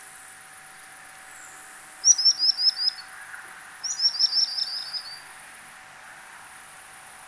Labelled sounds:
Common Sandpiper (Actitis hypoleucos)
- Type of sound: nocturnal flight call
- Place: Saint-Vincent-sur-Jard, Vendée, Pays de la Loire, France
- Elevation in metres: 10
- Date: 2020-08-23 23:00
- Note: Editing : Noise reduction SM4 ; Gain: 16 dB ; Pre-amp: 26 dB ; High pass filter 1 kHz